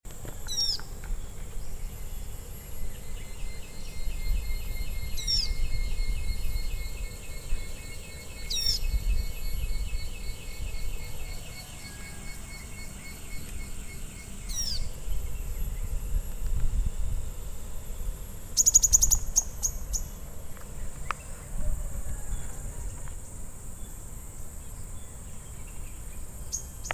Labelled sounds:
Copper-throated Sunbird (Leptocoma calcostetha)
- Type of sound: call
- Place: Rainforest Discovery Centre, Sepilok, Malaysia
- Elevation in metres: 50
- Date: 2018-10-24 08:30